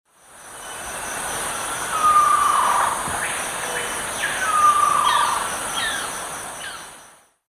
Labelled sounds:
Ochre-striped Antpitta (Grallaria dignissima)
- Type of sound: call
- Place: Orellana: 'Yuturi Lodge', s-bank Río Napo, Ecuador
- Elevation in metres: 220